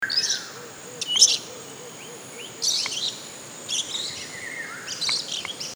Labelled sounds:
Blue-streaked Lory (Eos reticulata)
- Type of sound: flight call
- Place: Indonesia-, Indonesia
- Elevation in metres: 60
- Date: 2012-08-21 16:30